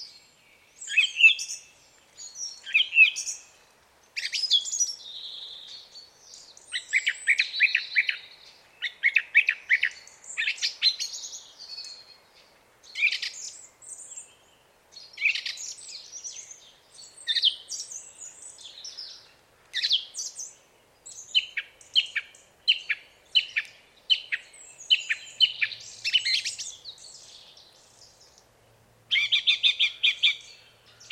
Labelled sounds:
Song Thrush (Turdus philomelos)
- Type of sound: song